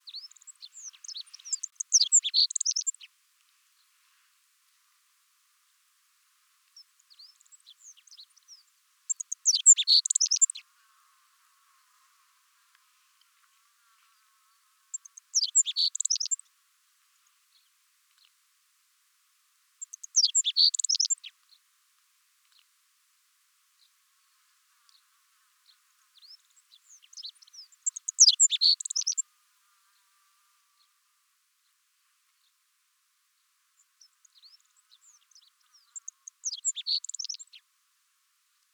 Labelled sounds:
Meadow Bunting (Emberiza cioides)
- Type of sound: song
- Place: Dzhidinsky District, Buryatia, Russian Federation
- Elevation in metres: 900
- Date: 2019-05-29 10:00